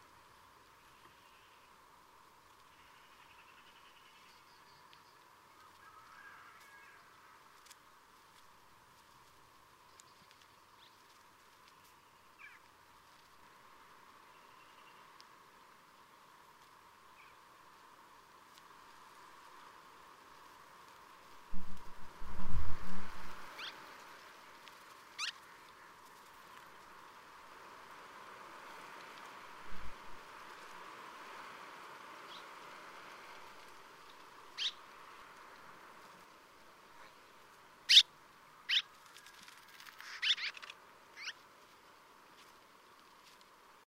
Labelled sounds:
Red-rumped Swallow (Cecropis daurica)
- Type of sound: call